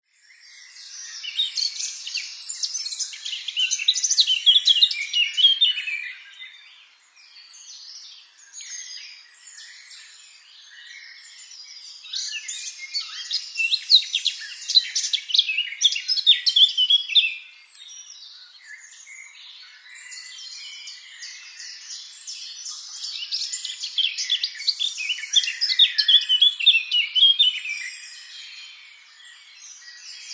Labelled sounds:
Eurasian Blackcap (Sylvia atricapilla)
- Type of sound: song
- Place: Clingendael Sterrebos e.o, Wassenaar, ZH, Netherlands
- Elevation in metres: 0
- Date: 2013-06-02 05:25
- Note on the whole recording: [52.101, 4.335 ]